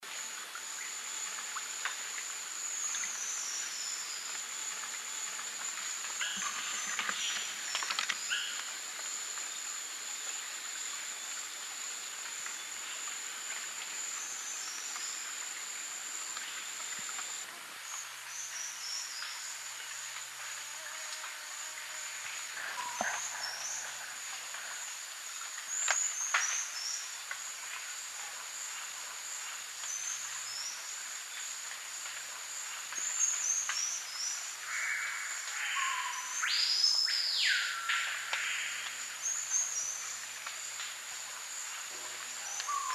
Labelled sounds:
Hook-billed Hermit (Glaucis dohrnii)
- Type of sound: call, flight call
- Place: Ribeirão Ronca Água, Estação Veracel, Santa Cruz Cabrália, Bahia, Brazil
- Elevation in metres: 85
- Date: 2004-02-09 8:10
- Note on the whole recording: DCB 469-1